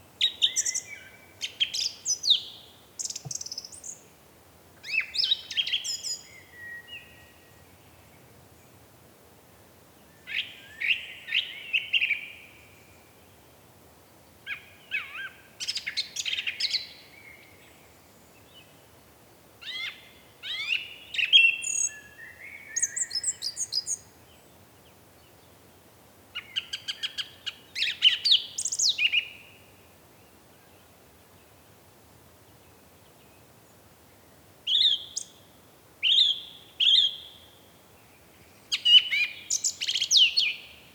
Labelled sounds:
Song Thrush (Turdus philomelos)
- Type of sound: song